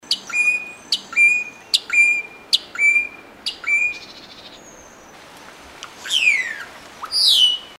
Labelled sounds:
Melodious Blackbird (Dives dives)
- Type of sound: song
- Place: Hotel Bougainvillea, San Jose, Costa Rica
- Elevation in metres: 1200
- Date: 2012-06-29